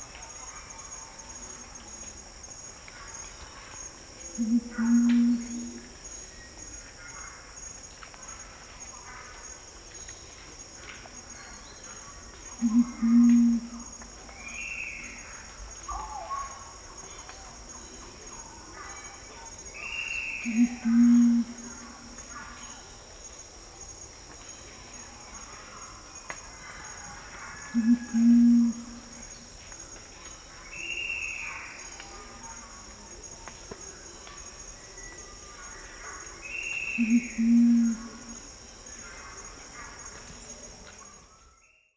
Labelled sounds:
Pinon's Imperial Pigeon (Ducula pinon)
- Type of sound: song